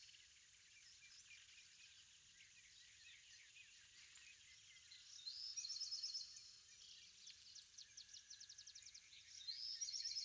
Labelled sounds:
Botteri's Sparrow (Peucaea botterii)